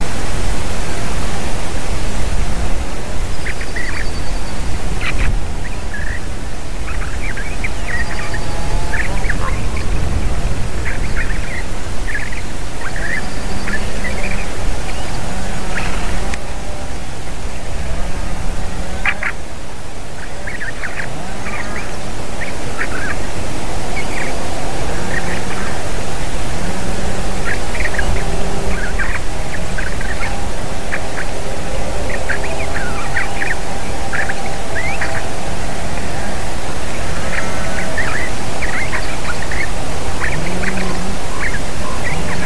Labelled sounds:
Fieldfare (Turdus pilaris)
- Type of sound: song
- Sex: male, uncertain
- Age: adult
- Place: Vecpils pagasts, Durbe Municipality, Latvia
- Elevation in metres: 70
- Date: 2020-02-20 14:54
- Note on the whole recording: The recording was made with a nest camera located at a white-tailed sea eagle's nest which is about 25 m above the ground, near the top of a spruce. The recording is not manipulated in any way. The surroundings is a mixed forest with both coniferous and broadleaved trees, and some wetland is also nearby. On this day a lot of fieldfare voices were heard, much more than in earlier days when fieldfares were heard only occasionally and rarely (by birds probably wintering in the area). Probably a lot of fieldfares had migrated to the area in the previous night and this singer sang after feeding